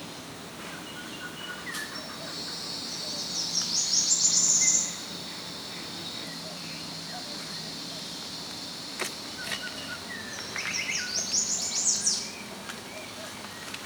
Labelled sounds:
Chestnut-capped Warbler (Basileuterus delattrii)
- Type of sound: song